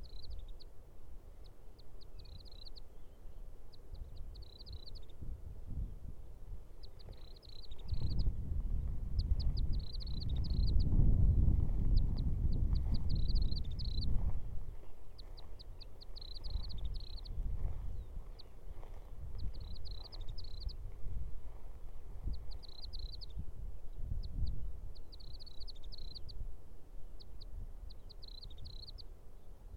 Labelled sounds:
Buff-winged Cinclodes (Cinclodes fuscus)
- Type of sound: song